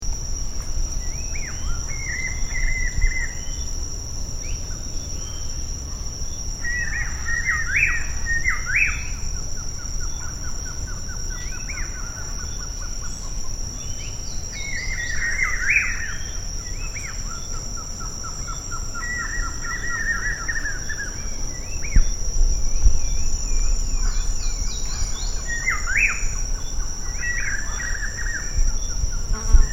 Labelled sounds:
Caatinga Puffbird (Nystalus maculatus)
- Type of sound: song
- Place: Palmas, Tocantins, Brazil
- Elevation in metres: 500
- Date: 2009-12-16 10:30